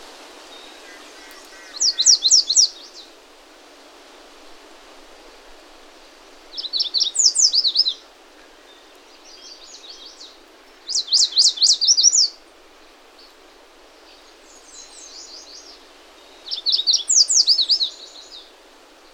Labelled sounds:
American Yellow Warbler (Setophaga aestiva)